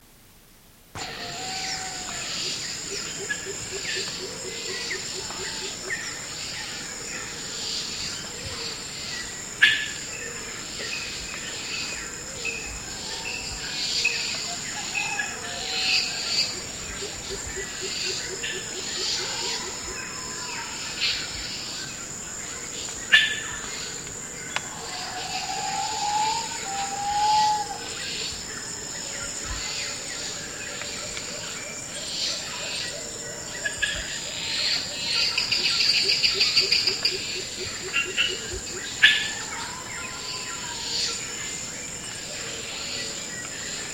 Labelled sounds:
Papuan Pitta (Erythropitta macklotii)
- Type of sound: song
- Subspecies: kuehni
- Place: Kai Kecil, (Taman Angrek near Desidula), Indonesia
- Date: 1998-03-28
- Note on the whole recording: Previously published on AVoCet as AV5472. Certainty: 100%. ID determined by: not specifically indicated; recordist normally sees birds recorded and indicates if any question. GPS: Estimate from Google Earth. Habitat: secondary forest, quite a few tall but rather dispersed trees at the edge of a marsh